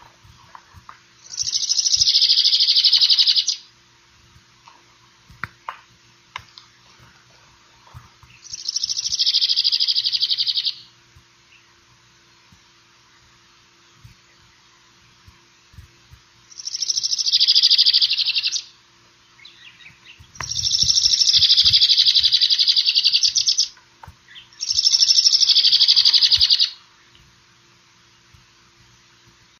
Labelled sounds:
Greenish Yellow Finch (Sicalis olivascens)
- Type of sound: song